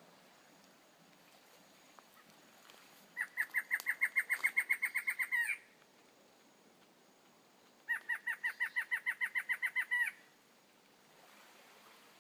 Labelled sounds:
Black-hooded Antshrike (Thamnophilus bridgesi)
- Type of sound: song